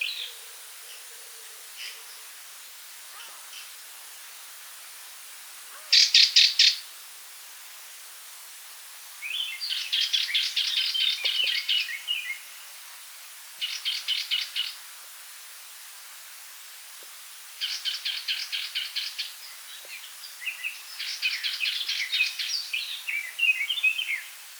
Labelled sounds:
Sardinian Warbler (Curruca melanocephala)
- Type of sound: alarm call